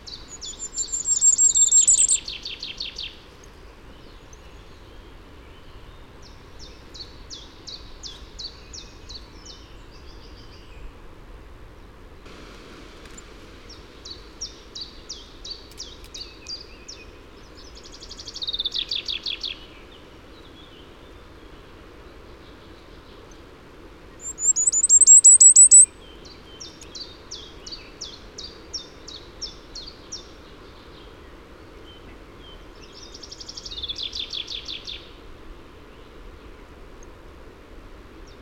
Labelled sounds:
Common Firecrest (Regulus ignicapilla)
- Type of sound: song